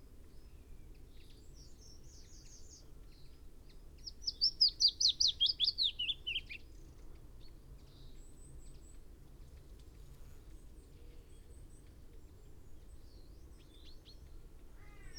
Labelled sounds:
Willow Warbler (Phylloscopus trochilus)
- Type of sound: song